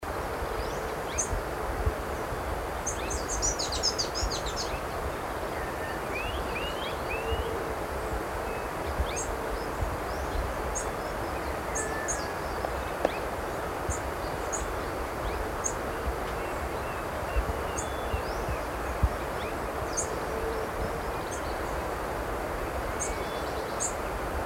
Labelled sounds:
Rufous-chested Tanager (Thlypopsis ornata)
- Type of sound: call
- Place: Azuay: upper Yunguilla Valley, Ecuador
- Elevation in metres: 1650
- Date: 2006-03-10 09:32